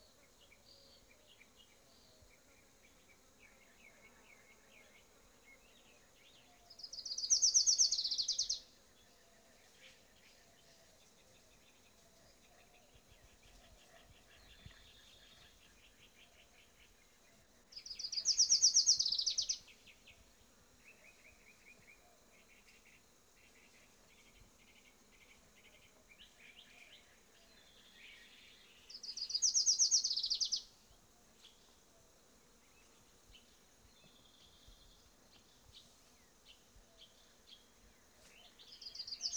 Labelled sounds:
Lucy's Warbler (Leiothlypis luciae)
- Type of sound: song